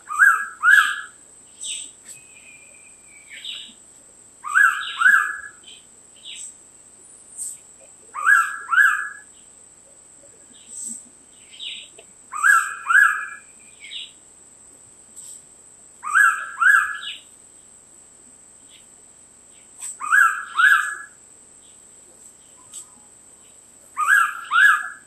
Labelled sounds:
Mangrove Pitta (Pitta megarhyncha)
- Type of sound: call
- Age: adult
- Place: Pasir Ris Mangrove Broadwalk, Singapore
- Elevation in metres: 10
- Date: 2021-06-09 08:11
- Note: Bird calling from above on the trees